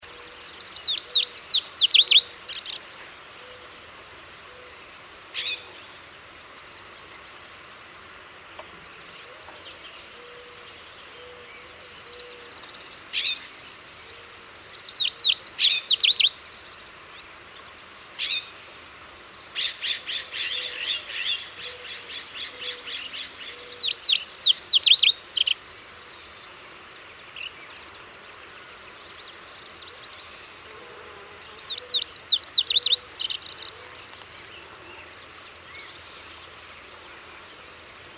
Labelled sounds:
Lazuli Bunting (Passerina amoena)
- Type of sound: song
- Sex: male
- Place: Mix Canyon, Solano County, California, United States
- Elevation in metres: 280
- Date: 2023-05-09 08:24
- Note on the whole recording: note that each Laz Bunting recording in this Mix Cyn-Blue Ridge set 5-9-23 is a different individual